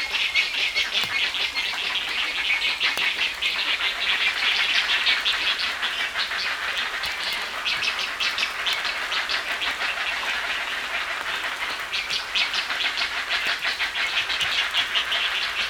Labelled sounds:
Grey Heron (Ardea cinerea)